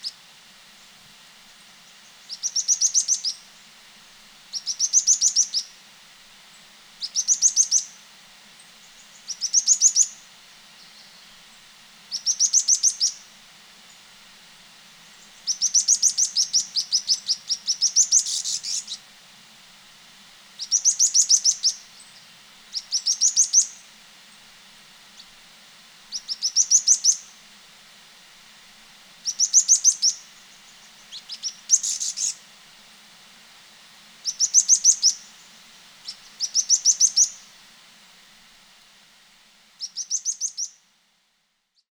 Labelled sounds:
Streaked Xenops (Xenops rutilans)
- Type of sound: canto